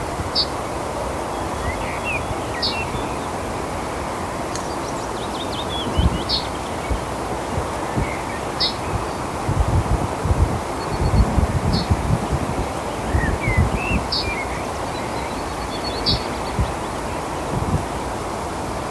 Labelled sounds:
Yellowhammer (Emberiza citrinella)
- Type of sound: call
- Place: Promenaden Ljungheden (near Gothenburg), Mölndal Municipality, Västra Götalands län, Sweden
- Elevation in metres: 100
- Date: 2021-06-01 05:25